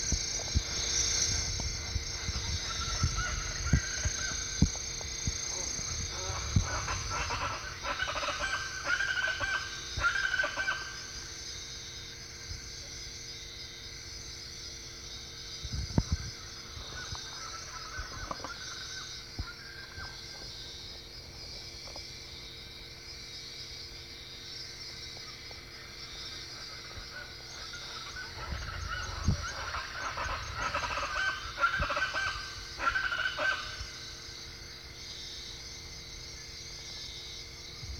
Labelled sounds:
Rufous-bellied Chachalaca (Ortalis wagleri)
- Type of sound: call
- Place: Panuco Road, Sinaloa, Mexico
- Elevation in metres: 650
- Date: 2005-12-24 06:30